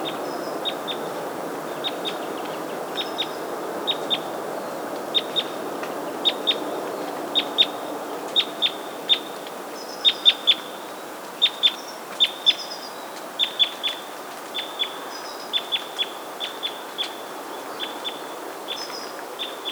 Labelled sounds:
Parrot Crossbill (Loxia pytyopsittacus)
- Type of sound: flight call